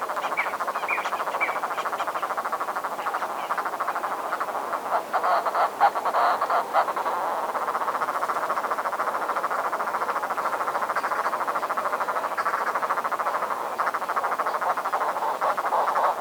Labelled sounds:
Broad-billed Prion (Pachyptila vittata)
- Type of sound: song